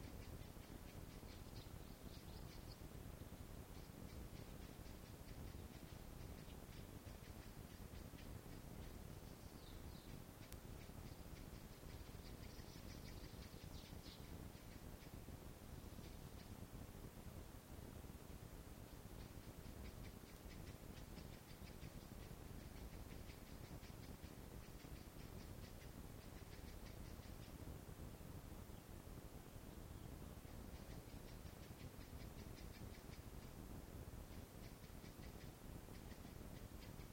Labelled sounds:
Helmeted Guineafowl (Numida meleagris)
- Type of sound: call, song
- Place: Mara Siria Camp, Mara Triangle, Kenya
- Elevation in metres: 1800
- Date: 2014-10-24 10:30